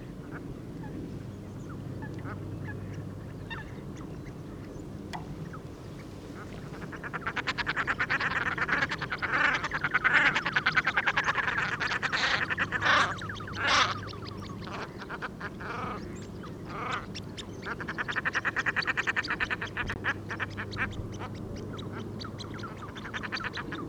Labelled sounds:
Common Shelduck (Tadorna tadorna)
- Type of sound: call